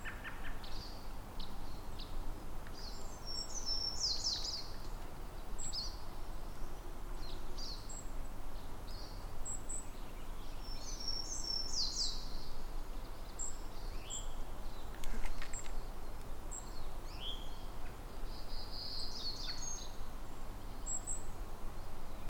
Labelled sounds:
Townsend's Warbler (Setophaga townsendi)
- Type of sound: Recorded on a Marantz PMD661 recorder using a Sennheiser ME66 microphone. playback-used:no